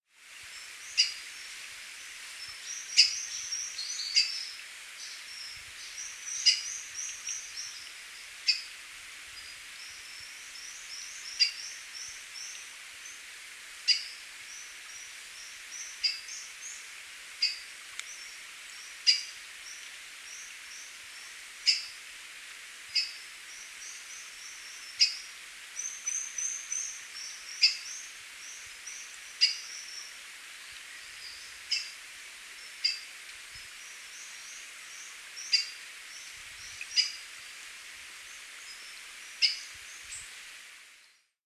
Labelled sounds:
Grass-green Tanager (Chlorornis riefferii)
- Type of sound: call
- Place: Manu road high, Peru
- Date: 2009-07-20 09:00
- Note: ID certainty 100%. (Archiv. tape 541 side A track 156 seq. A)